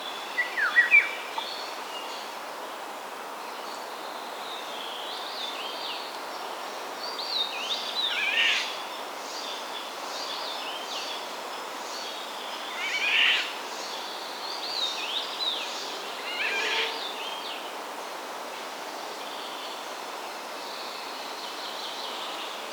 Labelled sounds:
Eurasian Golden Oriole (Oriolus oriolus)